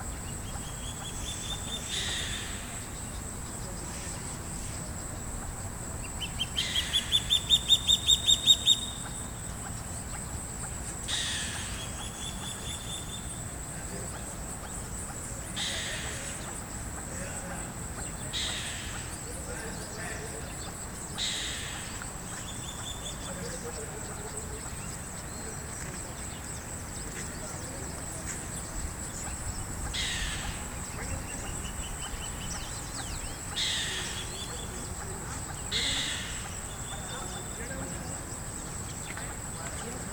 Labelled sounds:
Gabar Goshawk (Micronisus gabar)
- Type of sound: call